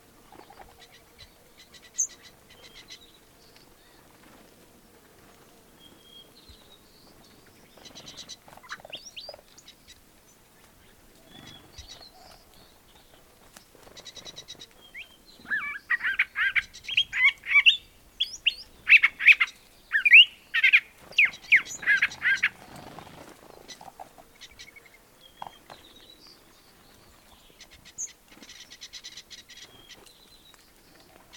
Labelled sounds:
Curve-billed Thrasher (Toxostoma curvirostre)
- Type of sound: song